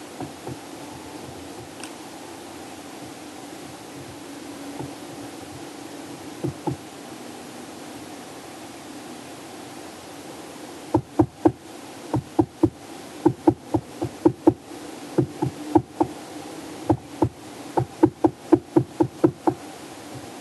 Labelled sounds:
Black Woodpecker (Dryocopus martius)
- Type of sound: drumming